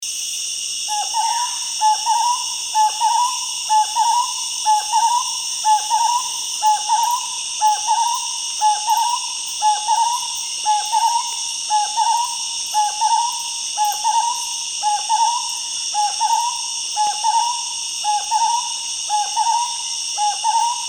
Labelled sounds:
Starred Wood Quail (Odontophorus stellatus)
- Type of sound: song
- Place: Federico Roman, Pando Department, Bolivia
- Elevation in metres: 160
- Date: 2018-08-02 18:37